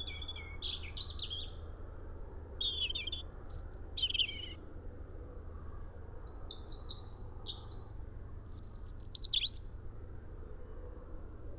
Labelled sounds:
European Robin (Erithacus rubecula)
- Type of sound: song